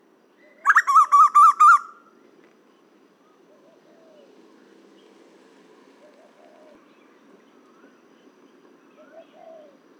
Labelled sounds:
Asian Koel (Eudynamys scolopaceus)
- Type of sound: call
- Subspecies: chinensis
- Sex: male
- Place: Mai Po NR, Hong Kong, China
- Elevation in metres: 5
- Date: 2020-04-08 18:00
- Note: 8dB NR